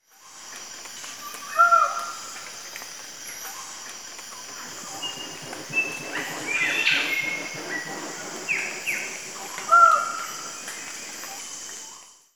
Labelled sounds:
Twelve-wired Bird-of-paradise (Seleucidis melanoleucus)
- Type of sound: song
- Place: near Malagufuk, Klasow Valley, Sorong, Papua Barat, Indonesia
- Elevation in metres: 100
- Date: 2019-08-18 06:00